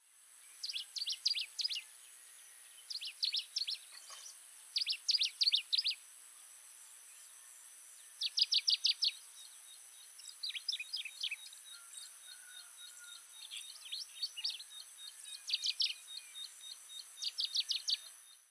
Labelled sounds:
Dusky Warbler (Phylloscopus fuscatus)
- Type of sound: song
- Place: Hat Kanxa, Vientiane Prefecture, Laos
- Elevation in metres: 170
- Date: 2020-04-12 07:15
- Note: Wintering bird or spring migrant singing in a hedge